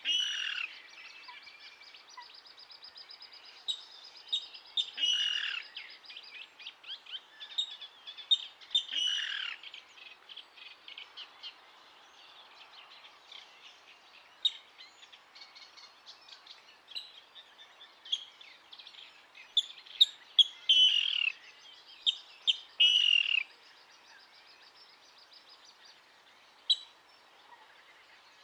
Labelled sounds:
Water Rail (Rallus aquaticus)
- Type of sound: song